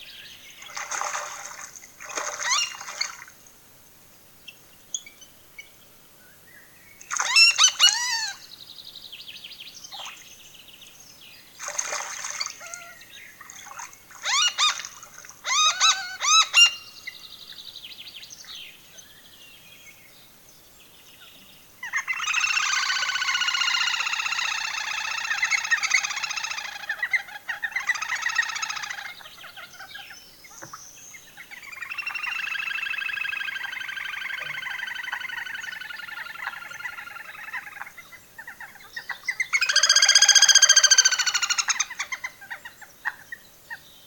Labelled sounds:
Little Grebe (Tachybaptus ruficollis)
- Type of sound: call, song
- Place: Forstteich, Königsbrück, Saxony, Germany
- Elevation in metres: 160
- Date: 2023-04-30 18:34